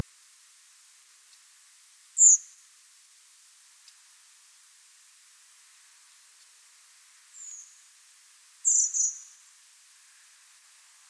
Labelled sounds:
Redwing (Turdus iliacus)
- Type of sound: flight call
- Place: Maarn, Utrechtse Heuvelrug, Utrecht, Netherlands
- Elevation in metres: 10
- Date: 2018-11-06 01:00